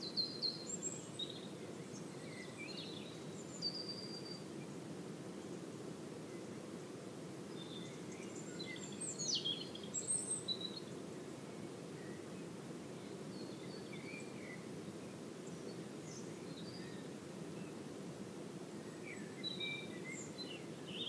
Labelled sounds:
European Robin (Erithacus rubecula)